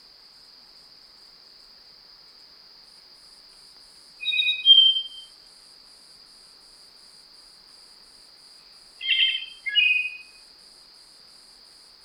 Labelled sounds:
Speckled Nightingale-Thrush (Catharus maculatus)
- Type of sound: song